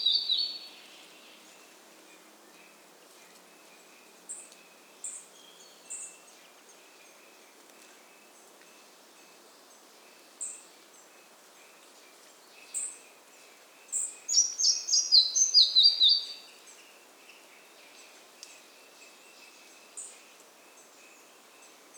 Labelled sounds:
Red-breasted Flycatcher (Ficedula parva)
- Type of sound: song